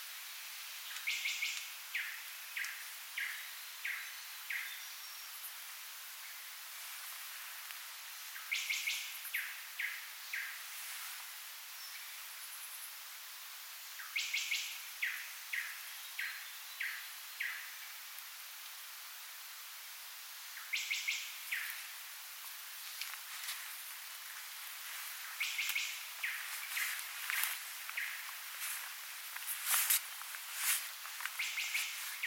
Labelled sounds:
Regent Whistler (Pachycephala schlegelii)
- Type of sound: song